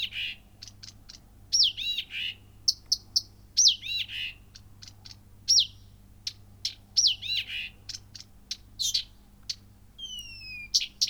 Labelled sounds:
Blyth's Reed Warbler (Acrocephalus dumetorum)